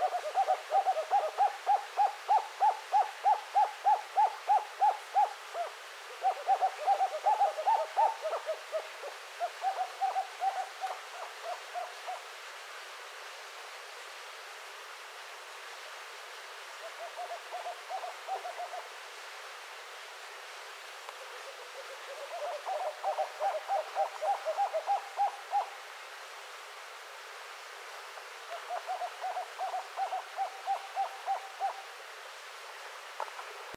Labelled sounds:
White-throated Screech Owl (Megascops albogularis)
- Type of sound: song